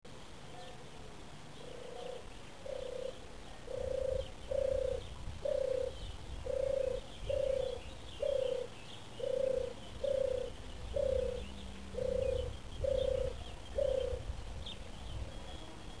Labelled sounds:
European Turtle Dove (Streptopelia turtur)
- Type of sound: song
- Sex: male
- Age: adult
- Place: Chorges, Hautes-Alpes, Provence-Alpes-Côte d'Azur, France
- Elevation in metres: 1100
- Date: 2020-06-20 08:30